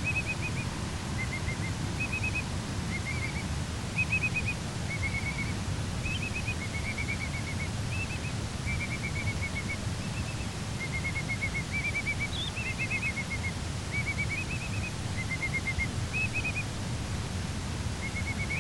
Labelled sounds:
Eurasian Whimbrel (Numenius phaeopus)
- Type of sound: nocturnal flight call